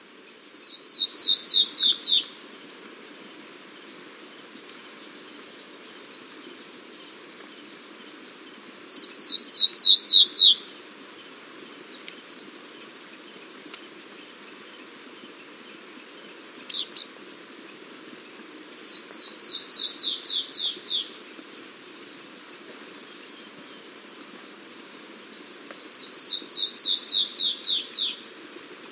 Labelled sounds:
Star-throated Antwren (Rhopias gularis)
- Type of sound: song
- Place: Mata dos Caetés, Vargem Alta, Espírito Santo, Brazil
- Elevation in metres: 1200
- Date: 2017-03-21 07:30